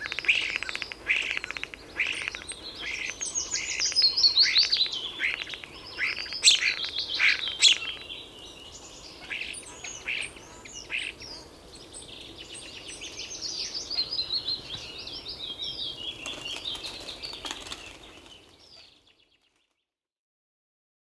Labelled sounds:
Common Starling (Sturnus vulgaris)